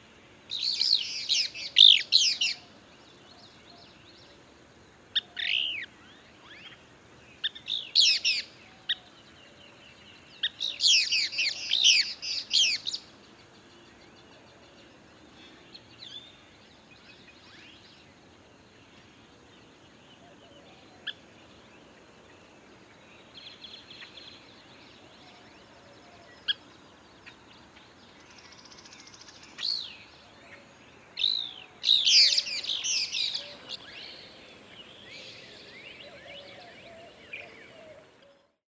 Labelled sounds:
Couch's Kingbird (Tyrannus couchii)
- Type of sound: call